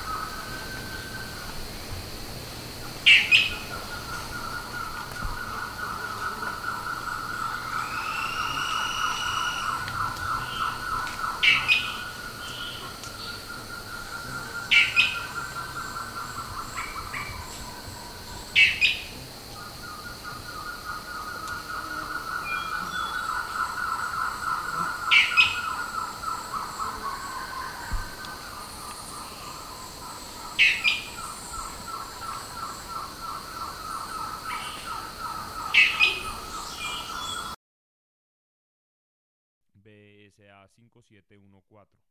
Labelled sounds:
Dwarf Tyrant-Manakin (Tyranneutes stolzmanni)